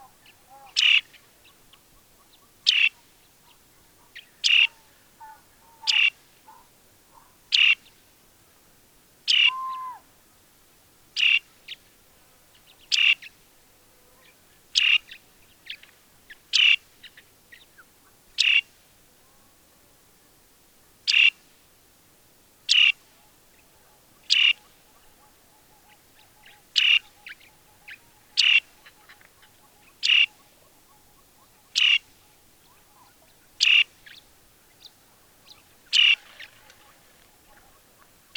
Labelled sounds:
Great Grey Shrike (Lanius excubitor)
- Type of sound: song